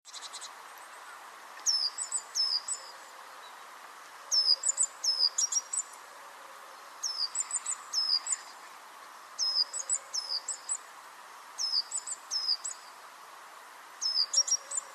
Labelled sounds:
Great Tit (Parus major)
- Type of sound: call, display
- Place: Colina do Sagrado Coração de Jesus, São Vicente (near Braga), Braga, Braga, Portugal
- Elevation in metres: 240
- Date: 2020-10-30 17:09